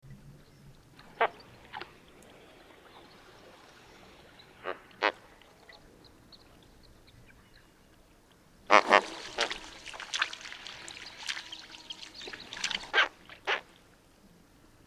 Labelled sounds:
Lesser Flamingo (Phoeniconaias minor)
- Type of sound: call
- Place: Bilen Lodge, Ethiopia
- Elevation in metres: 800
- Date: 2014-12-22 16:00
- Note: calls from a couple of birds foraging at the edge of a small, drying wetland